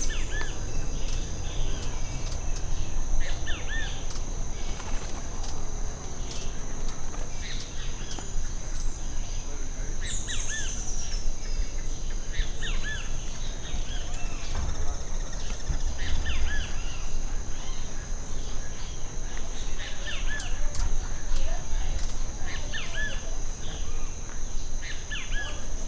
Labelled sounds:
Melodious Blackbird (Dives dives)
- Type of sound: song